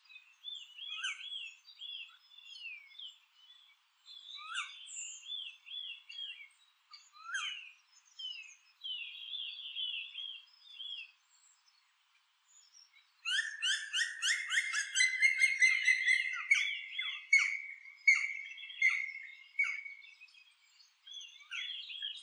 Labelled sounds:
Black Woodpecker (Dryocopus martius)
- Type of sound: song
- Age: adult
- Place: Dahme-Spreewald (near Königs Wusterhausen), Brandenburg, Germany
- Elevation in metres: 40
- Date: 2023-03-25 07:01